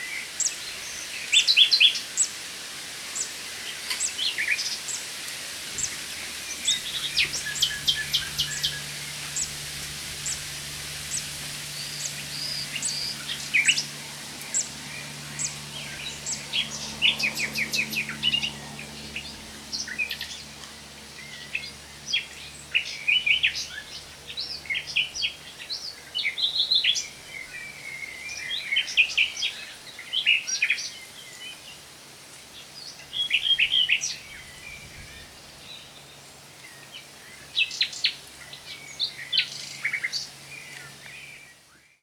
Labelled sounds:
Common Nightingale (Luscinia megarhynchos)
- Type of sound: song